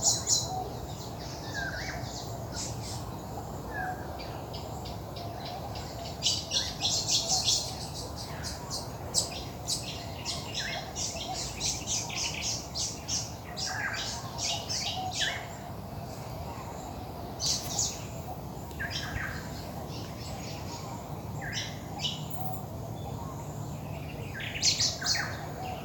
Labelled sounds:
Red-headed Myzomela (Myzomela erythrocephala)